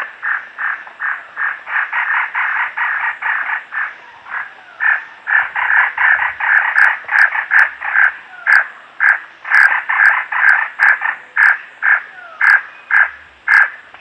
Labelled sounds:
Great Antshrike (Taraba major)
- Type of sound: alarm call